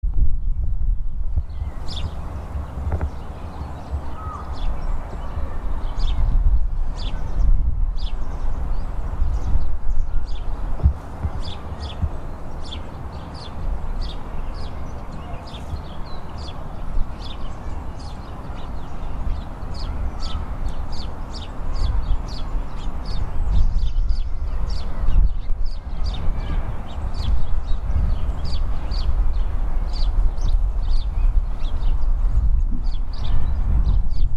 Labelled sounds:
House Sparrow (Passer domesticus)
- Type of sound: song
- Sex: male
- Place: parque del alamillo, sevilla, andalucía, Spain
- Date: 2014-01-27
- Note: A male sing on a great bush. Great urban park with natural vegetation. Sorry for the wind. Un gorrión macho canta en un arbusto en la frontera del parque, cerca de la carretera de acceso. Gran parque periurbano con gran cantidad de árboles y arbustos autóptonos